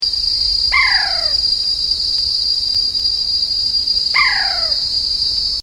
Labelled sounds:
Malayan Banded Pitta (Hydrornis irena)
- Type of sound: call
- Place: Ban Bang Thieo, Khao Nor Chuchi, Krabi, Thailand
- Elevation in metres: 80
- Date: 2002-04-11
- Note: One bird in dry secundary forest